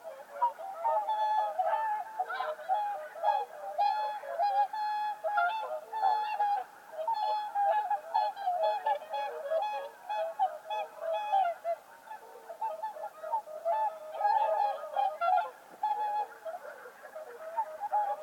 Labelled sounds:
Whooper Swan (Cygnus cygnus)
- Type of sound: alarm call, call
- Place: Gmina Przemków (near Przemków), polkowicki, Województwo dolnośląskie, Poland
- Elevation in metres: 130
- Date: 2019-12-22 16:00
- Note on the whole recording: ca 100 birds on the fish pond